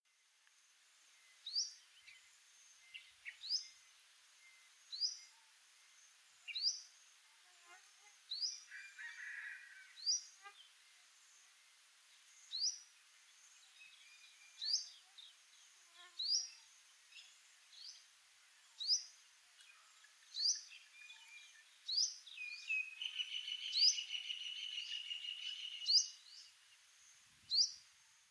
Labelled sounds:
Olive-backed Sunbird (Cinnyris jugularis)
- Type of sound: call
- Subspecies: flammaxillaris
- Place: Bang Phra reservoir, Chon Buri, Thailand
- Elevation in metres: 30
- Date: 2016-05-22 16:00